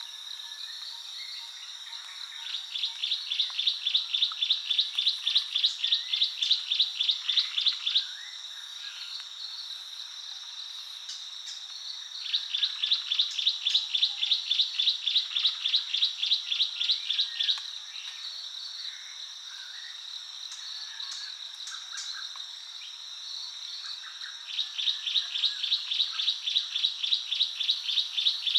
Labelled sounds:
Buff-throated Apalis (Apalis rufogularis)
- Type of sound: song
- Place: Mainaro, Kibale National Park, Kamwenge, Western Region, Uganda
- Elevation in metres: 1200
- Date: 2013-03-16 07:30